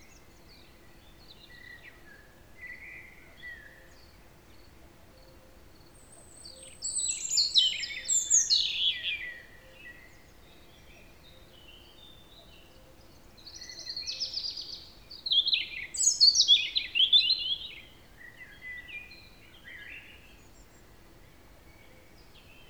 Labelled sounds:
European Robin (Erithacus rubecula)
- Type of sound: song